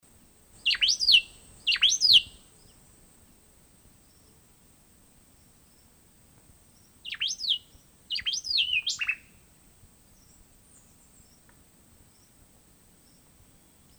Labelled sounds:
Bay Wren (Cantorchilus nigricapillus)
- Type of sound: song
- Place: 30km SE San Lorenzo, Esmeraldas, Ecuador
- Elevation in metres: 120
- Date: 1997-07-26 17:10
- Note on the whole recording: Song duet from pair about 1m up in dense understory of forest